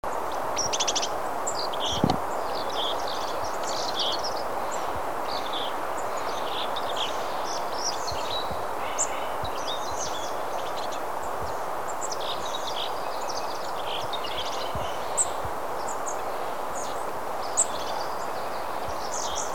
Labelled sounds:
Mexican Chickadee (Poecile sclateri)
- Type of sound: call
- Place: High point Madera-Barranca Huapoca rd., Sierra Madre Occidental, Chihu, Mexico
- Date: 2006-07-16 8:00
- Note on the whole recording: score for whole series of differeing call types